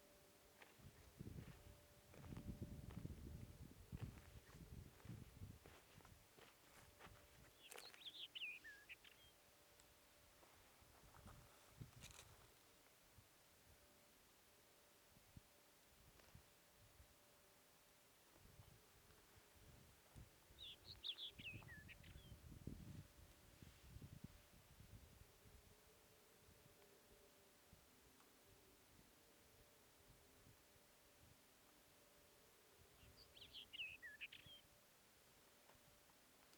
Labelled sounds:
White-crowned Wheatear (Oenanthe leucopyga)
- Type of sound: song